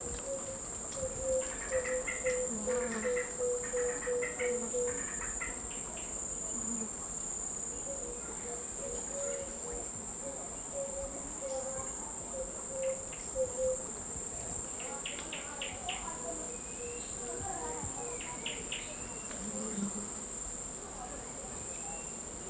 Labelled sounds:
Little Greenbul (Eurillas virens)
- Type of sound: song
- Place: Tunjina, Kombo East, West Coast Region, Gambia
- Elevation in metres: 10
- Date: 2018-10-20 10:56